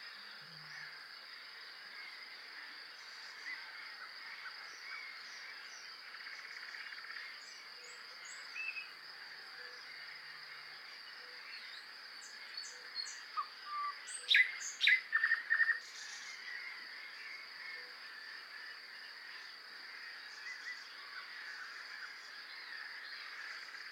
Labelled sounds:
Thrush Nightingale (Luscinia luscinia)
- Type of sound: song